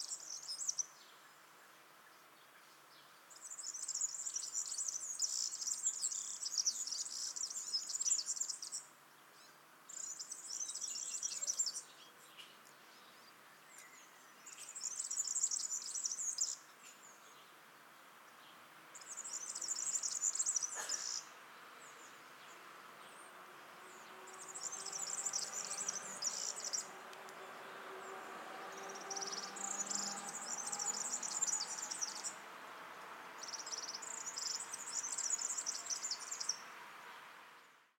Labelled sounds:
European Serin (Serinus serinus)
- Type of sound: song